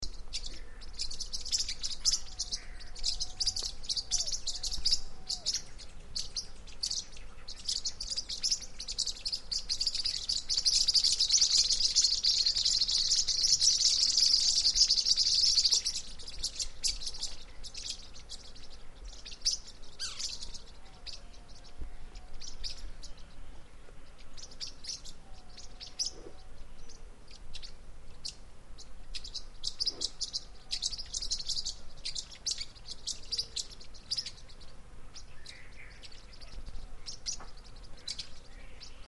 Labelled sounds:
Pacific Parrotlet (Forpus coelestis)
- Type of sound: call
- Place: Chaparri Lodge, Lambayeque, Peru
- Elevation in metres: 440
- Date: 2011-05-09 08:41
- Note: Chattering among a dozen or more individuals, in trees on lodge grounds near cabins